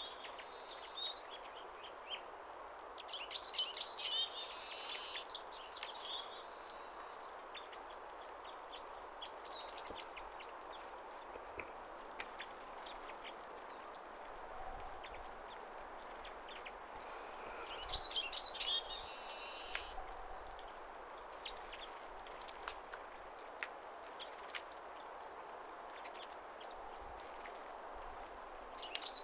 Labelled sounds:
Eurasian Siskin (Spinus spinus)